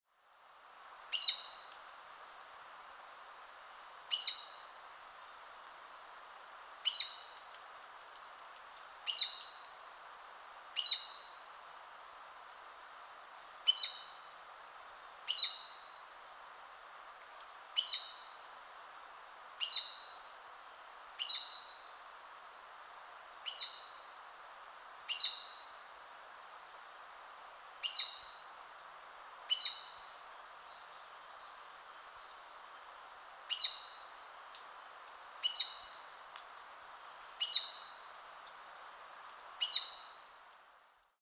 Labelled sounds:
Chestnut-eared Aracari (Pteroglossus castanotis)
- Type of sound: call
- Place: Goiatuba, Goiás, Brazil
- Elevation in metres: 420
- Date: 2015-06-08 19:00